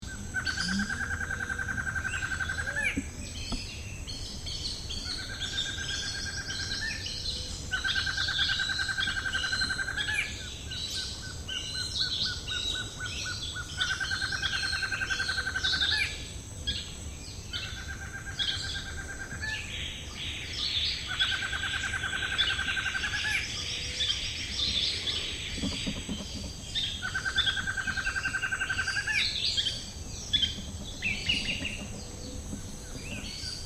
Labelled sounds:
Black-crowned Antshrike (Thamnophilus atrinucha)
- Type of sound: song
- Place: Old Gamboa Road, Panama Province, Panama
- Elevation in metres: 100
- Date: 2007-01-01 8:30